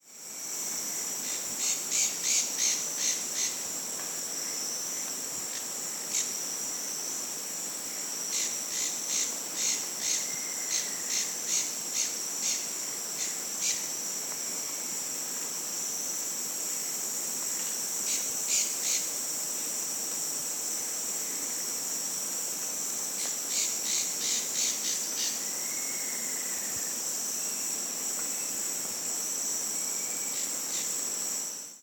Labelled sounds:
McConnell's Flycatcher (Mionectes macconnelli)
- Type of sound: song
- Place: Cabo Frio camp -- Biological Dynamics of Forest Fragments Project, Brazil
- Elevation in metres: 130
- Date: 2018-07-14 09:11